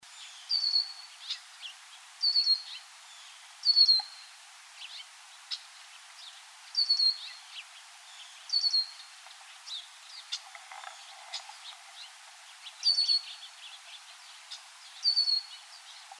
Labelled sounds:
Red-winged Blackbird (Agelaius phoeniceus)
- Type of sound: call
- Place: Silverbrook, Rochester Hills, Oakland County, Michigan, United States
- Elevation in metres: 300
- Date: 2016-03-13 11:00